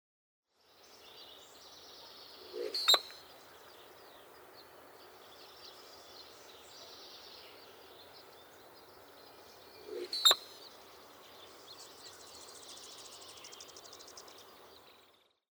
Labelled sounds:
Anna's Hummingbird (Calypte anna)
- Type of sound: display dive
- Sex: male
- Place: Bird and Butterfly Garden, Tijuana River Valley Regional Park, San Diego Co, California, United States
- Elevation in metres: 10
- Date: 2012-03-11 13:13